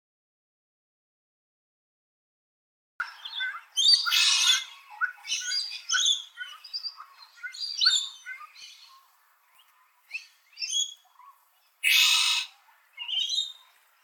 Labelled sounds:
Great Bowerbird (Chlamydera nuchalis)
- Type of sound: alarm call
- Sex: male
- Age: adult
- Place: Lakeland, Cook Shire, Queensland, Australia
- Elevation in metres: 260
- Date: 2022-08-05 07:57
- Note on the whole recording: Amplify -7.5db High Pass 250hz Suburban garden. Bird perched about two meters above its bower while it called the harsh notes.. Weather was fine, clear and cool